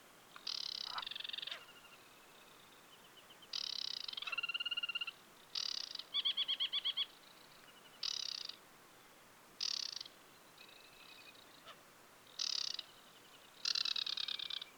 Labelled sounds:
Aquatic Warbler (Acrocephalus paludicola)
- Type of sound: song
- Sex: male
- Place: Lawki Swamp, Biebrzanski NP, Gmina Trzcianne (near Stójka), moniecki, podlaskie, Poland
- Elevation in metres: 100
- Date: 2020-07-04 21:20
- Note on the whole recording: a bog, finally male flew up